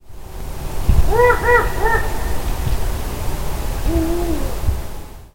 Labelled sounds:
Eurasian Eagle-Owl (Bubo bubo)
- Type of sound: alarm call
- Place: Lipník nad Bečvou, Přerov, Olomoucký kraj, Czech Republic
- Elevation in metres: 340
- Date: 2019-10-27 06:00